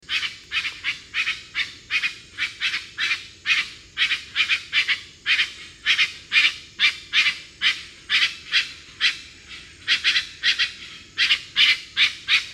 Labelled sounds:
Grey-winged Trumpeter (Psophia crepitans)
- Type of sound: call
- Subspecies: napensis
- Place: Yasuní Research Station, Parque Nacional Yasuní, Orellana, Ecuador
- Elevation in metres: 250
- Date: 2010-08-23 08:30
- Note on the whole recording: calls from 6+ birds at a large antswarm